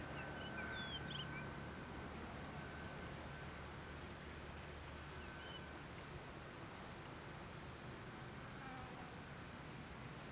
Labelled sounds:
Blue Rock Thrush (Monticola solitarius)
- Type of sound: nocturnal flight call, song
- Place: Port-Vendres, Pyrénées-Orientales, Occitanie, France
- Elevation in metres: 50
- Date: 2018-05-20 02:00